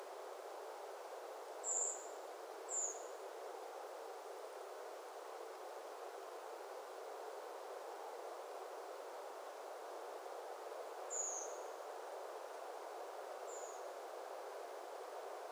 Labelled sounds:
Redwing (Turdus iliacus)
- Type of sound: flight call, nocturnal flight call
- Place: Les préjaudes (near Feuguerolles-Bully), Calvados, Normandy, France
- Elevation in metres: 40
- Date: 2024-03-07 04:57